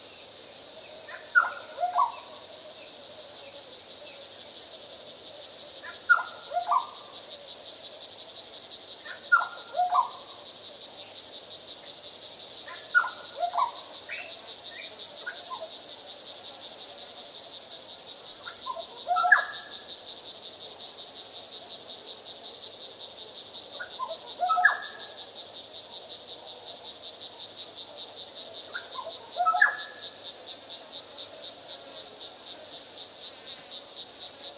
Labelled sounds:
Black-headed Oriole (Oriolus larvatus)
- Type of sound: song